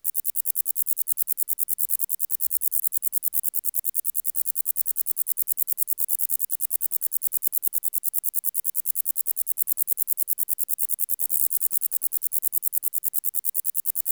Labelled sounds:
Croatian Meadow Bush-cricket (Bicolorana kraussi)
- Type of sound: calling song